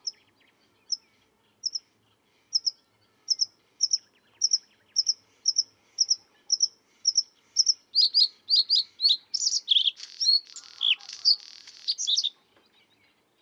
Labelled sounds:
Bluethroat (Luscinia svecica)
- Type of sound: song